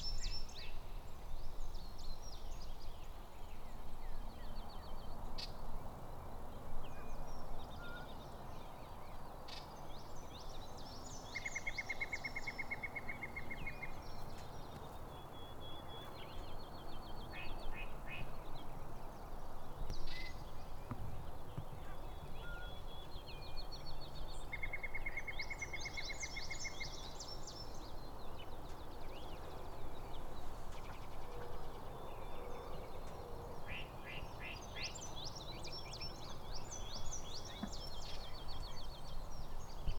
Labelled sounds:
Indigo Bunting (Passerina cyanea)
- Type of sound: song